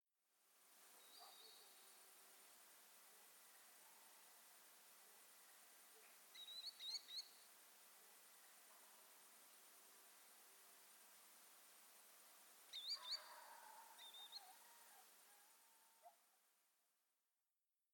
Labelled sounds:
Green Sandpiper (Tringa ochropus)
- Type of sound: nocturnal flight call
- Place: Gmina Pabianice (near Pabianice), Powiat pabianicki, Łódzkie, Poland
- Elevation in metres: 190
- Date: 2022-08-05 01:10
- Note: HPF NFC